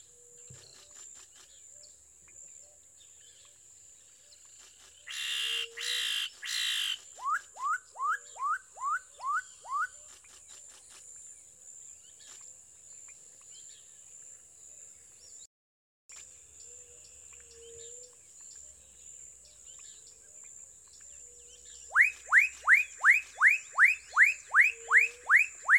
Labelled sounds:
Black-capped Donacobius (Donacobius atricapilla)
- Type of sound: call, duet, song
- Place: El Guayabo, Piedras, Tolima, Colombia
- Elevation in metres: 600
- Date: 2020-12-13 8:15
- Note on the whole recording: intervals between song shortened and 0,5 seconds silence introduced